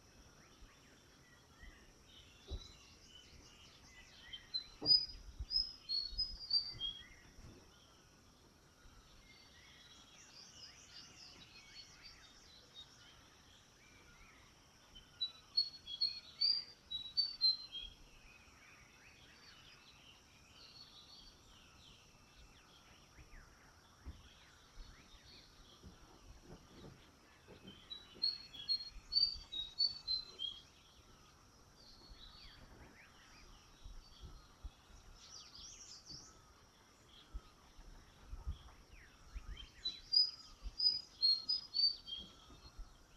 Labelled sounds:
White-throated Fantail (Rhipidura albicollis)